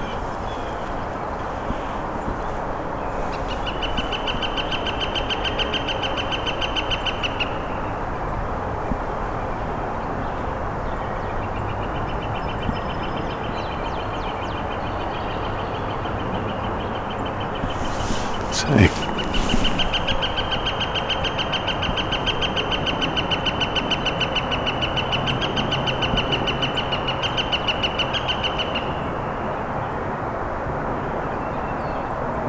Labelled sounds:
Northern Flicker (Colaptes auratus)
- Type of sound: song